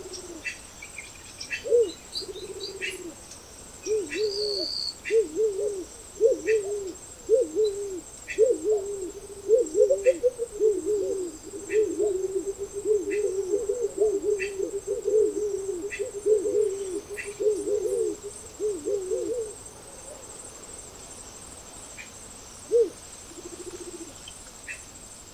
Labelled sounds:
Mourning Collared Dove (Streptopelia decipiens)